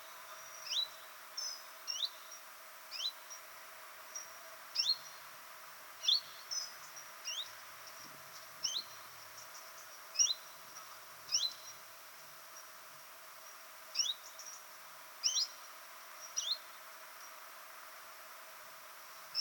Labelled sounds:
Common Chiffchaff (Phylloscopus collybita)
- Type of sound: call